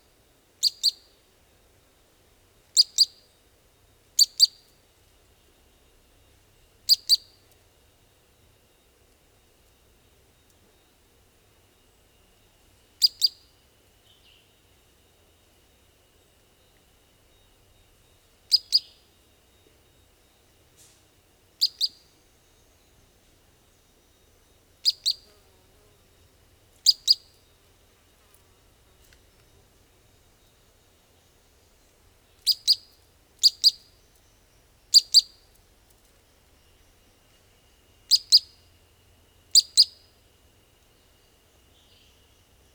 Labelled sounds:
Scaled Antbird (Drymophila squamata)
- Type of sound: call